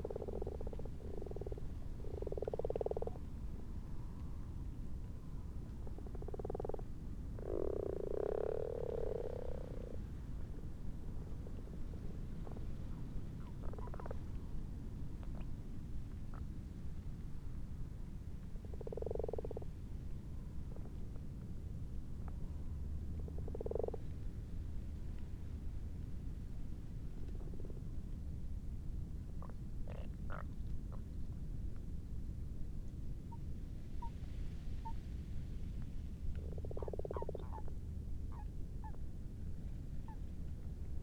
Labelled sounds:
Common Frog (Rana temporaria)
- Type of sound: advertisement call